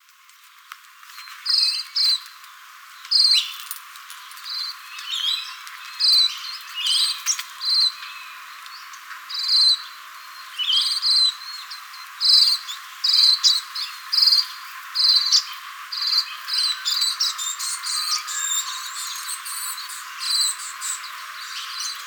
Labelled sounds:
Silvereye (Zosterops lateralis)
- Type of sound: call, flight call
- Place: Semaphore Park, City of Charles Sturt, South Australia, Australia
- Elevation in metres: 0
- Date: 2023-02-05 07:25
- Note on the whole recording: Post edits: Airplane noise attenuated below 500Hrzt to 12db. Normalization -3db A party of target species foraging swiftly through garden foliage before being harassed and chased off by resident noisy miners